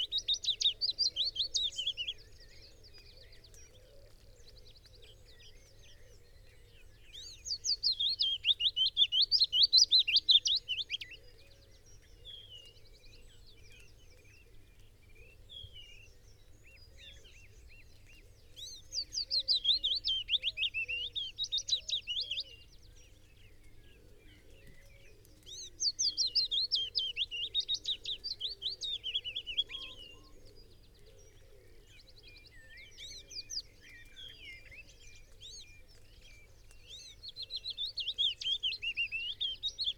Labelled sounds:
Willow Warbler (Phylloscopus trochilus)